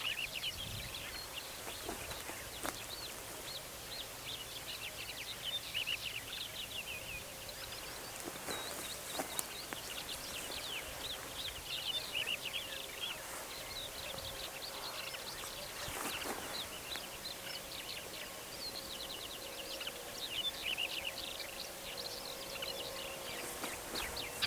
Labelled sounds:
Red-headed Bunting (Emberiza bruniceps)
- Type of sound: song